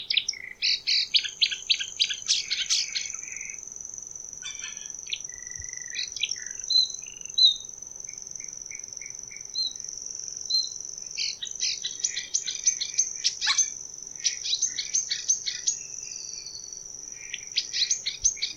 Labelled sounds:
Marsh Warbler (Acrocephalus palustris)
- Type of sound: song